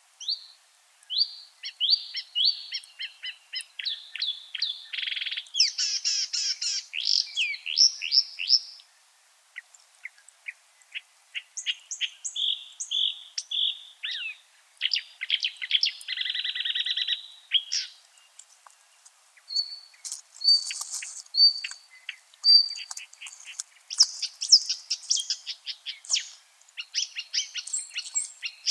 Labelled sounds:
Marsh Warbler (Acrocephalus palustris)
- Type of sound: song